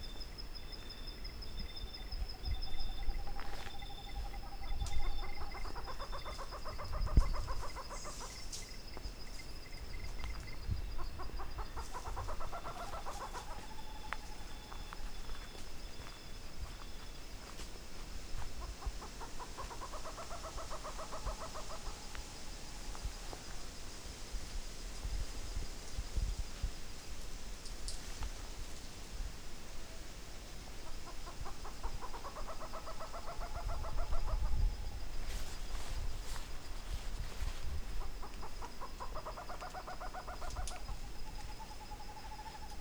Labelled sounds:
Black-capped Screech Owl (Megascops atricapilla)
- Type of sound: duet
- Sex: female, male
- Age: adult
- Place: Florianópolis, Florianópolis, State of Santa Catarina, Brazil
- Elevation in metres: 240
- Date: 2023-11-07 21:45